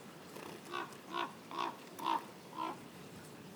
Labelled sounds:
Northern Raven (Corvus corax)
- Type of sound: flight call
- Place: Underhill Farm, Peak National Park, Staffordshire, England, United Kingdom
- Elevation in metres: 340
- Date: 2018-02-16 13:30